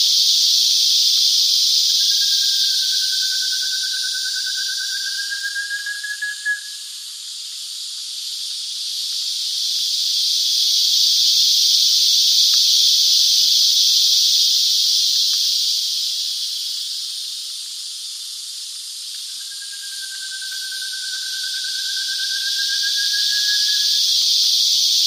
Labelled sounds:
Black-headed Antthrush (Formicarius nigricapillus)
- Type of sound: song
- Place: Reserva Mangaloma, Pichincha, Ecuador
- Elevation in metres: 850
- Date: 2015-03-15 10:00